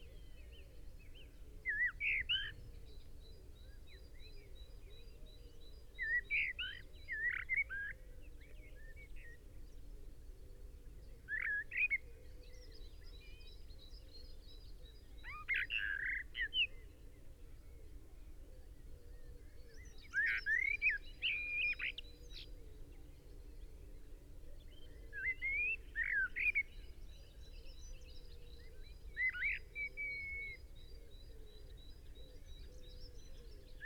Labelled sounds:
Common Blackbird (Turdus merula)
- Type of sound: song